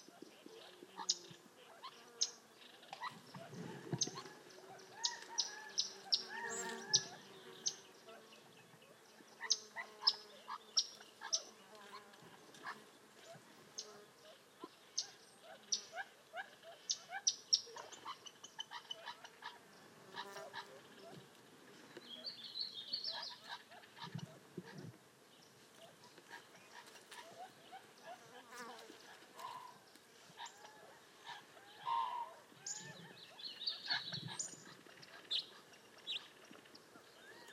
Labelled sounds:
Gambel's Quail (Callipepla gambelii)
- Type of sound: call